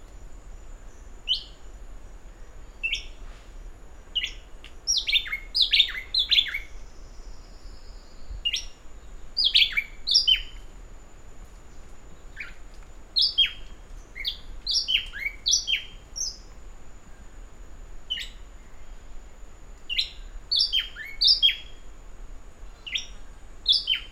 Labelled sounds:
Riverside Wren (Cantorchilus semibadius)
- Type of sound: song